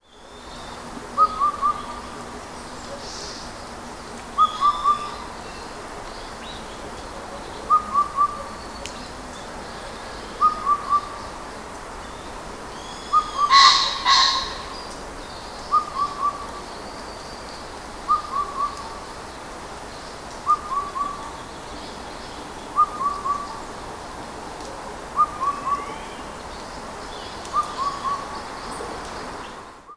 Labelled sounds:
Indian Cuckoo (Cuculus micropterus)
- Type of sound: song
- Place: Wolpyeong-dong area, West Daejeon, South Korea
- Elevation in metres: 50
- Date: 2014-05-04 09:00